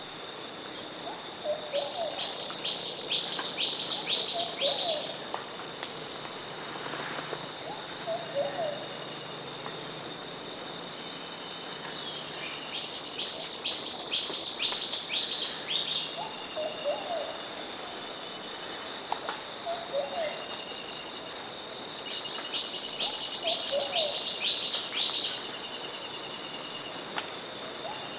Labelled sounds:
Spot-backed Antbird (Hylophylax naevius)
- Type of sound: Song
- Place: Wildsumaco, 5km NW Guagua Sumaco, Napo, Ecuador
- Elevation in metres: 1400
- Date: 2012-08-27 08:30